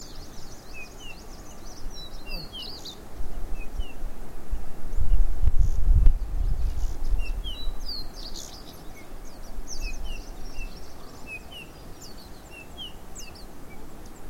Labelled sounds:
Red-headed Bullfinch (Pyrrhula erythrocephala)
- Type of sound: call
- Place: Pelela pass, Bhutan
- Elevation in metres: 3200
- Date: 2016-03-04 08:30